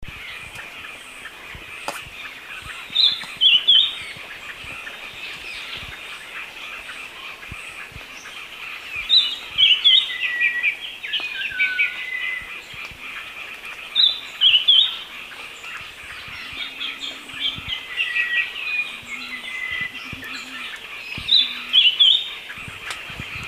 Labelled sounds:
Neumann's Warbler (Urosphena neumanni)
- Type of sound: song
- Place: Nyungwe Forest, Rwanda
- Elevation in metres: 2000
- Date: 2010-06-19